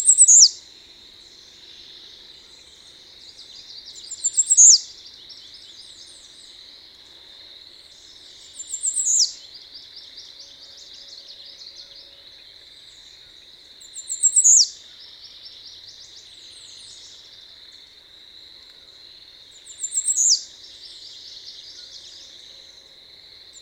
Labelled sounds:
American Redstart (Setophaga ruticilla)
- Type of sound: song